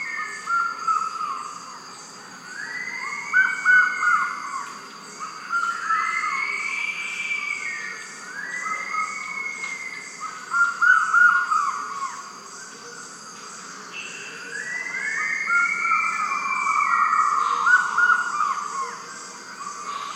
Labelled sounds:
Lilac Kingfisher (Cittura cyanotis)
- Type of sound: song